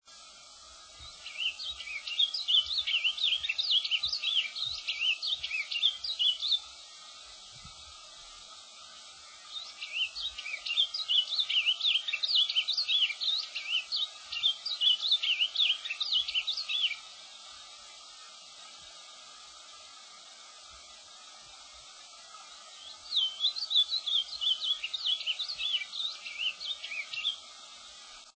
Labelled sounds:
Ultramarine Grosbeak (Cyanoloxia brissonii)
- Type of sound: song
- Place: Reserva Guaraní, Misiones, Argentina
- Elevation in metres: 460
- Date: 2005-04-04 08:00
- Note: A pair in dense vegetation about 6 m high. Songs may be of one or both sexes